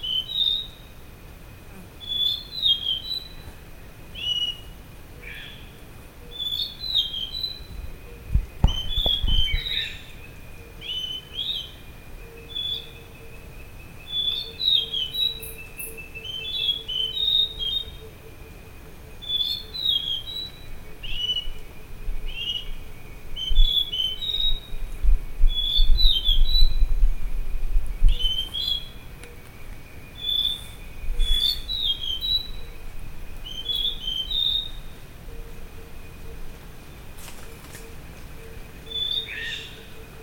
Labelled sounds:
Forest Robin (Stiphrornis erythrothorax)
- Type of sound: song